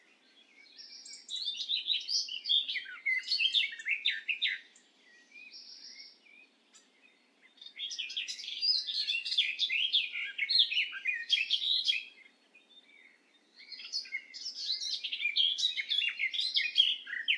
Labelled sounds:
Garden Warbler (Sylvia borin)
- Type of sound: song
- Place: Oder-Spree (near Spreenhagen), Brandenburg, Germany
- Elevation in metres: 40
- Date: 2022-06-26 04:19